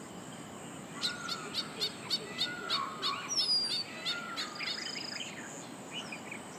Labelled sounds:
Ashy Woodswallow (Artamus fuscus)
- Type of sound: call
- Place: Tangalle, Hambantota, Southern Province, Sri Lanka
- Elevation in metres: 0
- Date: 2015-01-23 07:00